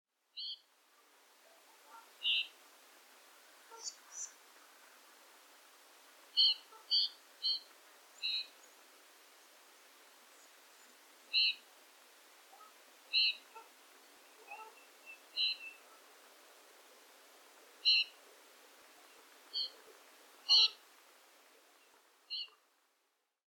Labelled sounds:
Shaft-tailed Whydah (Vidua regia)
- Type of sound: call
- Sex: female
- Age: adult
- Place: City of Matlosana (near Klerksdorp), Southern DC, North West, South Africa
- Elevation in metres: 1400
- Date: 2021-07-11 15:00
- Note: Calling from a fence in very short, over-grazed farmland